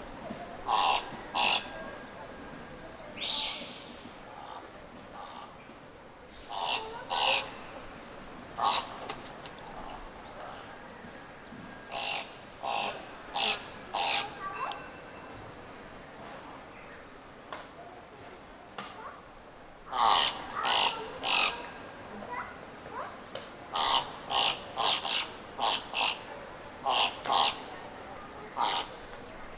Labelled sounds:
Thick-billed Raven (Corvus crassirostris)
- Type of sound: song